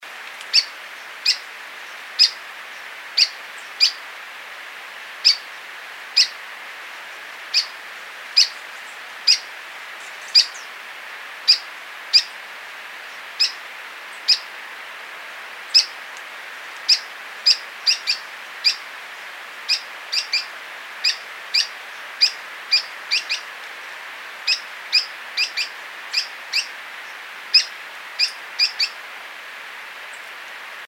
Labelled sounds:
Creamy-crested Spinetail (Cranioleuca albicapilla)
- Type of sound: call
- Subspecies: albigula
- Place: Between Paucartambo & Ajacnacu, Cusco, Peru
- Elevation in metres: 3200
- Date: 2003-05-13 10:30
- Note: In response to playback of Glaucidium